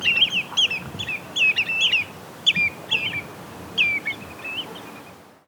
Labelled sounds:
Common Redshank (Tringa totanus)
- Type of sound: alarm call
- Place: Salinas da Ribeira do Almargem, Tavira, Faro, Portugal
- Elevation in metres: 0
- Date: 2021-11-04 17:18